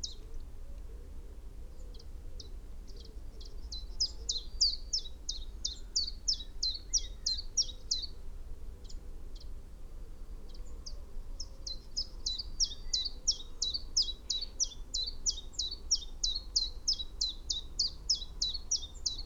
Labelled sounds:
Common Chiffchaff (Phylloscopus collybita)